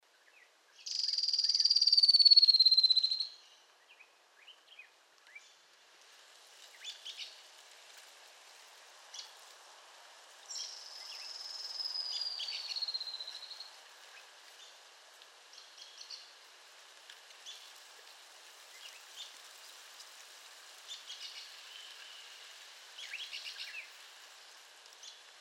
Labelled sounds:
White-striped Woodcreeper (Lepidocolaptes leucogaster)
- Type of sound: song
- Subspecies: umbrosus
- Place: Rancho Santa Barbara, Sonora, Mexico
- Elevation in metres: 1200
- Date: 2018-05-12 17:37